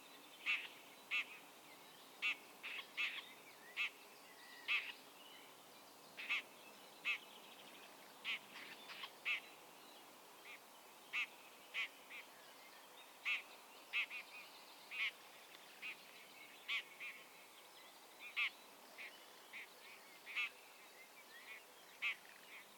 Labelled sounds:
Red-backed Shrike (Lanius collurio)
- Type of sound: call, song
- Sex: female, male
- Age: adult
- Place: Arrondissement de Saint-Claude (near Longchaumois), Jura, Bourgogne-Franche-Comté, France
- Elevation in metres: 900
- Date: 2022-05-04 06:00